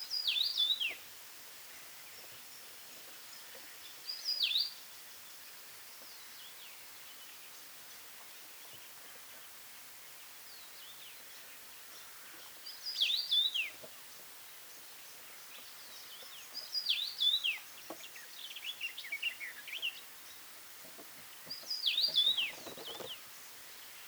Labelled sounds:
Common Rosefinch (Carpodacus erythrinus)
- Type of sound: song